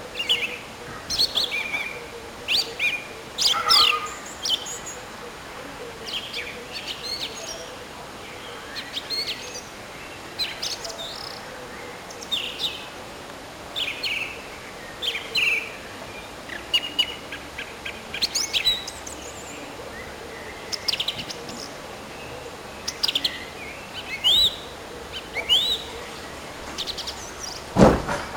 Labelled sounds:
Song Thrush (Turdus philomelos)
- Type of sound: song